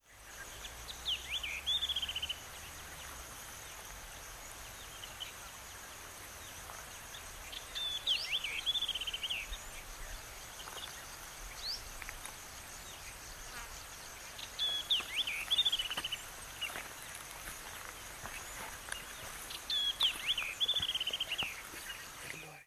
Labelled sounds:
Yellow-eyed Babbler (Chrysomma sinense)
- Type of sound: call
- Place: Chinnar; Idukki, Kerala, India
- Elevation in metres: 500
- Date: 2015-10-22 15:00
- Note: the bird was seen on a low bush at a distance of 10 meters; but the bird was not seen while the recording was done; assumed that the call coming from that direction was that of the bird